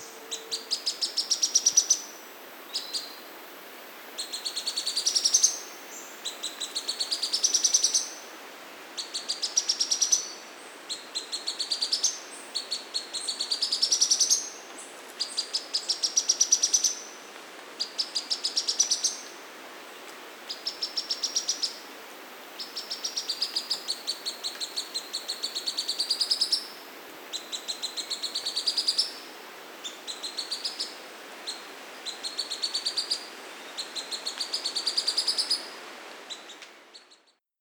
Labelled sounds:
Plain Xenops (Xenops minutus)